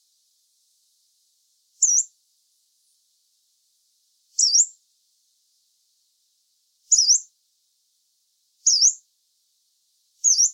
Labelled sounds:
Yellow-browed Warbler (Phylloscopus inornatus)
- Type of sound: call